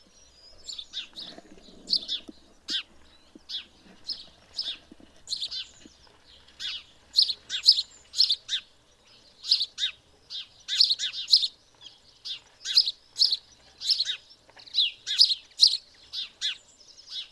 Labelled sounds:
House Sparrow (Passer domesticus)
- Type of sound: call, song
- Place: Arboussols, Pyrénées-Orientales, Occitanie, France
- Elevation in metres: 600
- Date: 2019-04-06 08:00